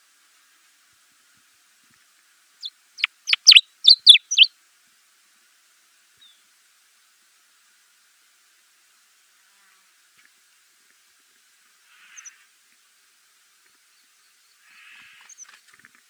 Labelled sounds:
Cape Bunting (Emberiza capensis)